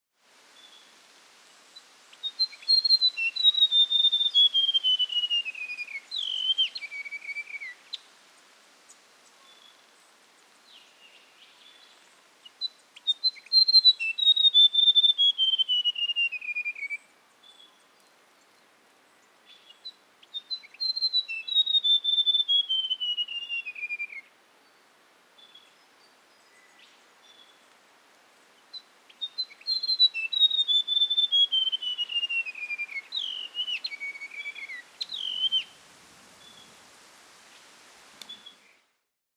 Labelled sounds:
White-throated Gerygone (Gerygone olivacea)
- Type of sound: song
- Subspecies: olivacea
- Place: Goldie Bushland Reserve, Macedon Ranges Shire, Victoria, Australia
- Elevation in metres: 480
- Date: 2020-11-15 11:30